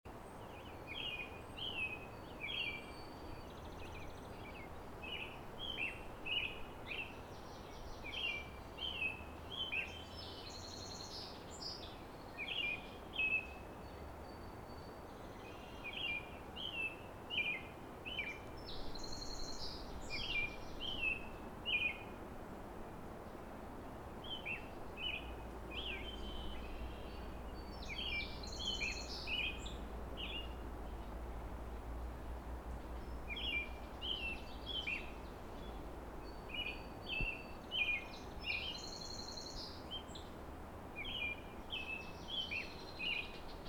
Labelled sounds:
American Robin (Turdus migratorius)
- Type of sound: call, song
- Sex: male
- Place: Thacker Regional Park (near Hope), Fraser Valley, British Columbia, Canada
- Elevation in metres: 60
- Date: 2020-05-02 18:00